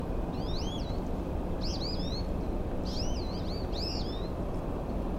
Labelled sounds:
American Goldfinch (Spinus tristis)
- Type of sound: song
- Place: Ile Sainte-Hélène, Canada
- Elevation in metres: 10
- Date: 2015-03-25 10:00